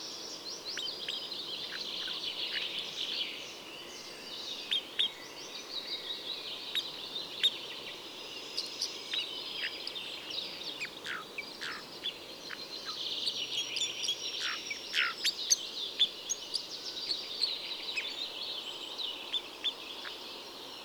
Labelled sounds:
Parrot Crossbill (Loxia pytyopsittacus)
- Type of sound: song